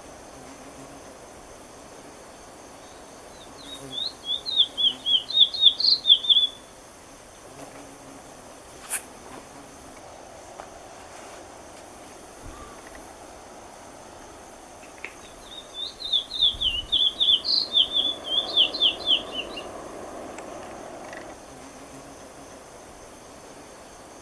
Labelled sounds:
Chestnut-bellied Seed Finch (Sporophila angolensis)
- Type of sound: song